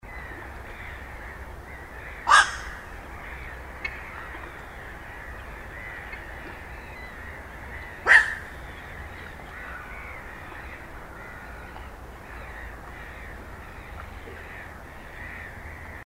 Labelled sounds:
Black-crowned Night Heron (Nycticorax nycticorax)
- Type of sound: call
- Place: P520 - Ruta T-350 / Cbña. Puerto Pelícano, Valdivia, Los Ríos, Chile
- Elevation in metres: 0
- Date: 2020-09-13 20:00
- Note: Huairavo